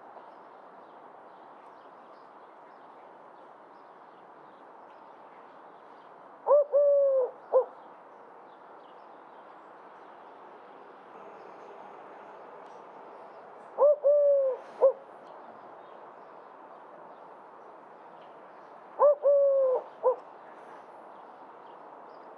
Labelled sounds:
Eurasian Collared Dove (Streptopelia decaocto)